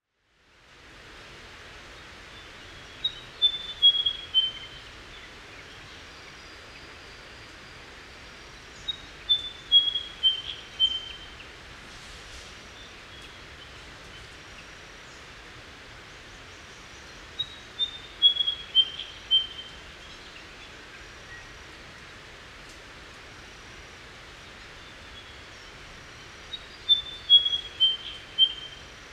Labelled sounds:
Northern Fantail (Rhipidura rufiventris)
- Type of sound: song
- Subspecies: isura
- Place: Twin Bridges (near Rossville), Cook Shire, Queensland, Australia
- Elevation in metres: 200
- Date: 2018-09-05 07:30